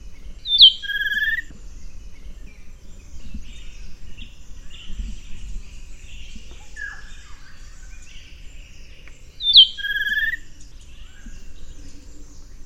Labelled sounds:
White-bellied Blue Flycatcher (Cyornis pallidipes)
- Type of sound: call
- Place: Khotigao, Uttara Kannada, Goa, India
- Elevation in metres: 110
- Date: 2009-03-09 10:30